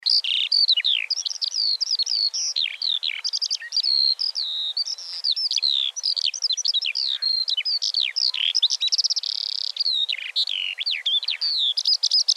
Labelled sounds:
Eurasian Skylark (Alauda arvensis)
- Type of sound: song
- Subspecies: arvensis
- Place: Kelling (The Hard), Norfolk, England, United Kingdom
- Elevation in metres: 20
- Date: 2021-07-24 06:27